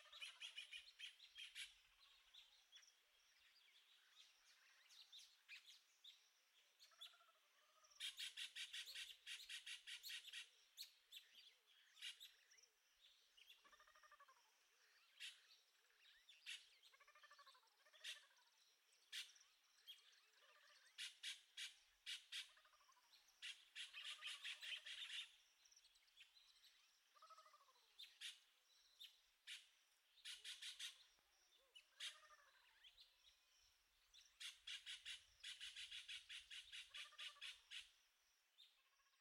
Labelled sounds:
White-billed Buffalo Weaver (Bubalornis albirostris)
- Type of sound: call